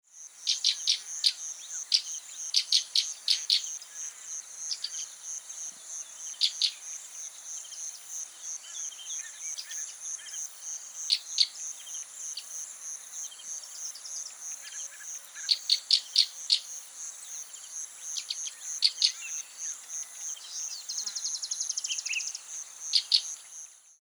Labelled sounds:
Speckled Mousebird (Colius striatus)
- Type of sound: call
- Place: Kamfinsa Area, Copperbelt Province, Zambia
- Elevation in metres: 1200
- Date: 2020-02-21